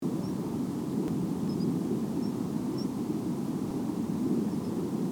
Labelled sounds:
Eurasian Coot (Fulica atra)
- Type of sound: flight call
- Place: Maarn, Utrechtse Heuvelrug, Utrecht, Netherlands
- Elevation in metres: 30
- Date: 2017-02-15 00:00
- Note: Recorder records all night to record calls of nocturnal migrants. I have made recordings similar to this one several times in both early and late spring and in autumn (september and october) So far no one was able to identify this sound. See also XC360251